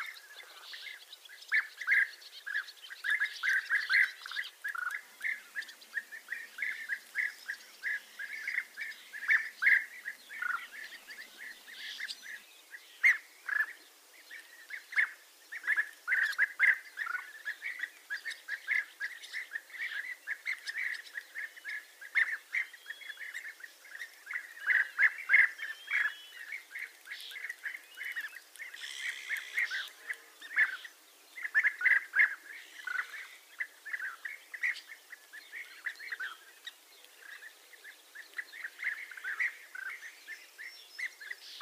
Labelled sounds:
European Bee-eater (Merops apiaster)